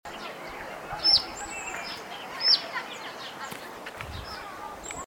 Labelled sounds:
Russet Sparrow (Passer cinnamomeus)
- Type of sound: call
- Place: pangot uttarakhand, India
- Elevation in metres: 1300
- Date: 2012-05-22